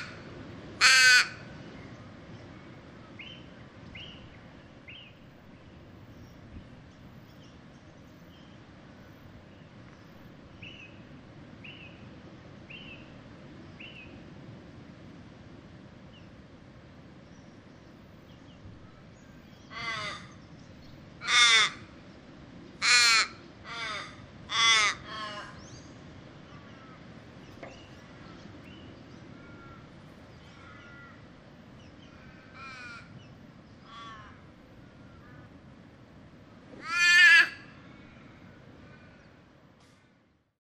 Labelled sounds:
Australian Raven (Corvus coronoides)
- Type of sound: call